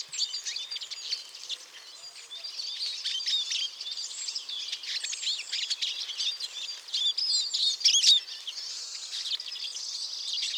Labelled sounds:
Lesser Redpoll (Acanthis cabaret)